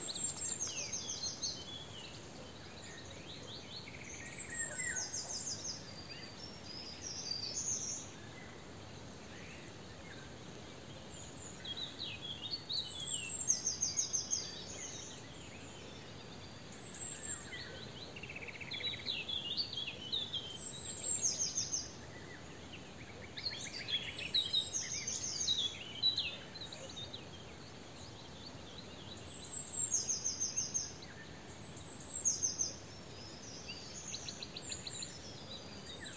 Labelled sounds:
Eurasian Blue Tit (Cyanistes caeruleus)
- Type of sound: call
- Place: Soto del Real - Reserva de la biosfera Cuencas altas de los ríos Manzanares, Lozoya y Guadarrama, Spain
- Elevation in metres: 900
- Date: 2020-05-09 9:18